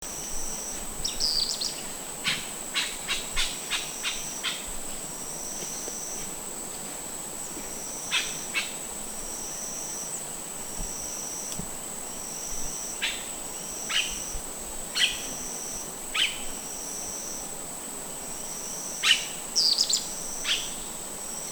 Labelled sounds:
Grey-rumped Swift (Chaetura cinereiventris)
- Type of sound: flight call
- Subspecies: sclateri
- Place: Cujubim, Rondônia, Brazil
- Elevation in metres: 110
- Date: 2014-11-05 07:00
- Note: FCF1246 - Fonoteca Casa da Floresta